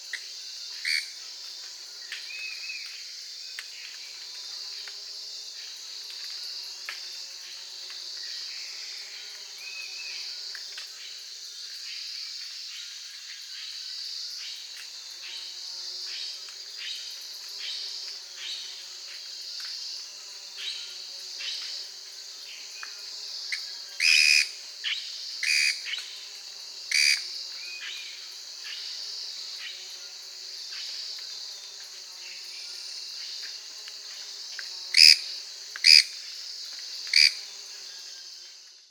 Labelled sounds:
Snethlage's Tody-Tyrant (Hemitriccus minor)